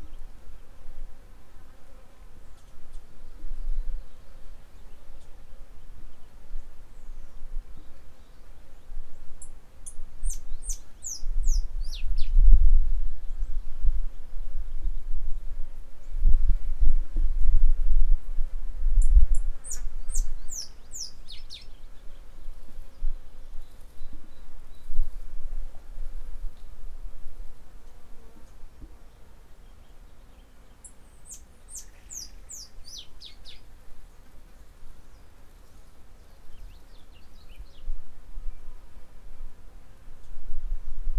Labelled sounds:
Rusty-crowned Ground Sparrow (Melozone kieneri)
- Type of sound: song